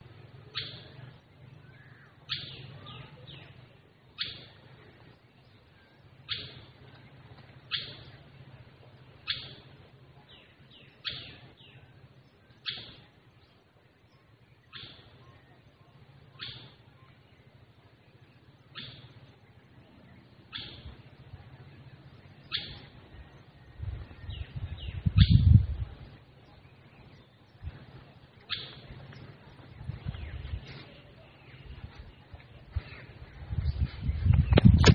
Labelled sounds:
African Goshawk (Accipiter tachiro)
- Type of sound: call
- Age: adult
- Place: Loitokitok forest near the outward bound school, Kenya
- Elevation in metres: 1800
- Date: 2023-11-04 9:37
- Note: on top of a tree near tge forest edge